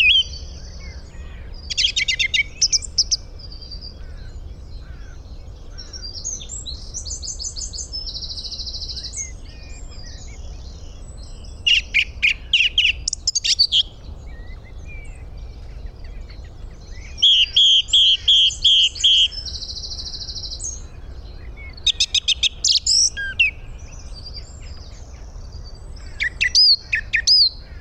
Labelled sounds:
Song Thrush (Turdus philomelos)
- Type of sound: song